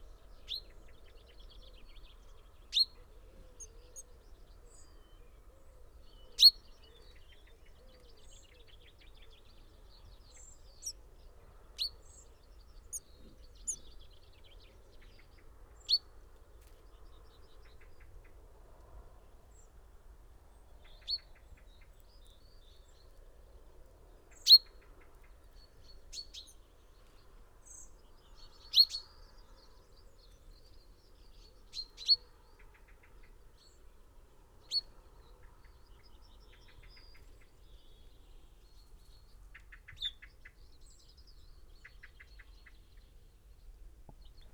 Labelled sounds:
Common Chaffinch (Fringilla coelebs)
- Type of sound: call
- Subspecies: coelebs
- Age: adult
- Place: Ryedale District (near Helperthorpe), North Yorkshire, England, United Kingdom
- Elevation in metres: 80
- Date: 2023-02-12 07:51